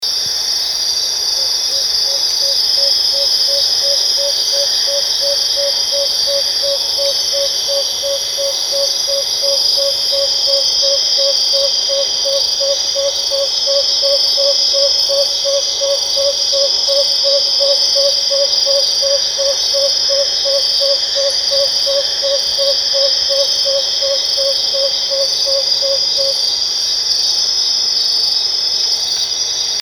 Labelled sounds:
Tawny-bellied Screech Owl (Megascops watsonii)
- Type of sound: song
- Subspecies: usta
- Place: Ichilo, Departamento de Santa Cruz, Bolivia
- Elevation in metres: 380
- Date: 2017-07-01 19:30